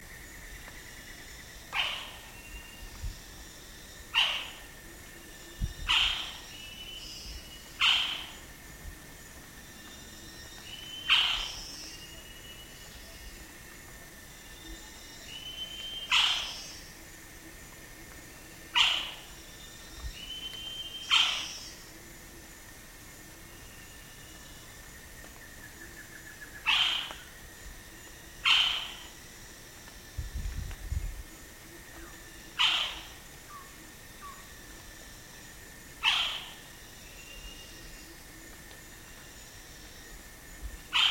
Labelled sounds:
Red-naped Trogon (Harpactes kasumba)
- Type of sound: call
- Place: Sumatra, Way Kambas, Indonesia
- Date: 2002-04-28
- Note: Previously published on AVoCet as AV5196. Certainty: 100%. ID determined by: seen; matches XC 21018. GPS: GeoHack. alarm